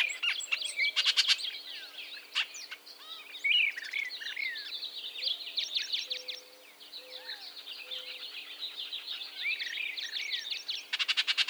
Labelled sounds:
Bullock's Oriole (Icterus bullockii)